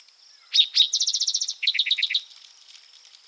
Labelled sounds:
Spotted Towhee (Pipilo maculatus)
- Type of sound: song
- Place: Spring Brook Trail, El Dorado Spgs, Boulder County, Colorado, United States
- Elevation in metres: 1800
- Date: 2016-06-30 07:16